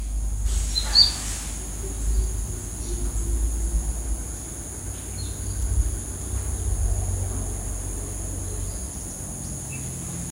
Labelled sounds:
Greater Coucal (Centropus sinensis)
- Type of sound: call
- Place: Stapok area of Batu Kawa, Bahagian Kuching, Sarawak, Malaysia
- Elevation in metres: 20
- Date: 2018-11-25 07:35
- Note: A short raw recording of the bird, due to the fact that it called for only a short period. High-pitched call is made by a sunbird in a nearby tree